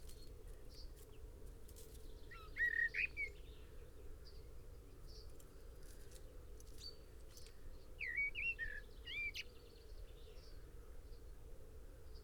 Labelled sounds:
Common Blackbird (Turdus merula)
- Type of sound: song
- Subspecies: merula
- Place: Ryedale District, (near Helperthorpe), North Yorkshire, England, United Kingdom
- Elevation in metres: 80
- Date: 2019-03-27 05:54